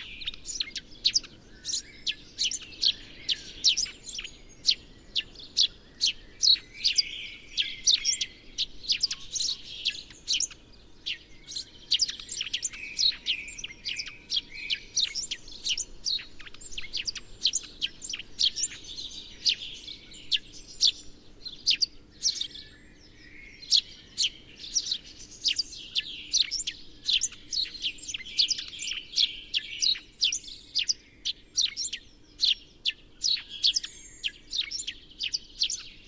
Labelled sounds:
Eurasian Tree Sparrow (Passer montanus)
- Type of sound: call